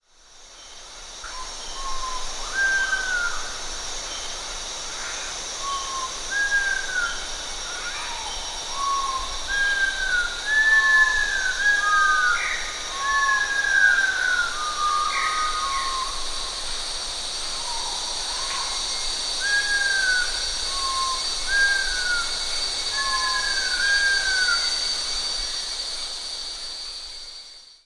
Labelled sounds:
Bornean Bristlehead (Pityriasis gymnocephala)
- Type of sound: song
- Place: Danum Valley, Sabah, Borneo, Malaysia
- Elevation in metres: 300